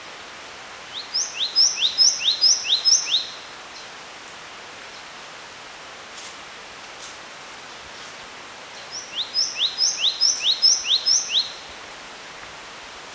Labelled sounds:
Cinereous Tit (Parus cinereus)
- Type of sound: song
- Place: Pedro Scout Camp Road, Sri Lanka
- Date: 2022-03-07 13:19